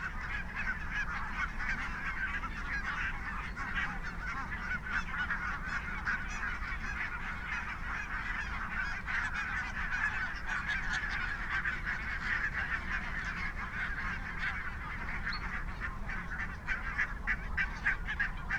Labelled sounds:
Barnacle Goose (Branta leucopsis)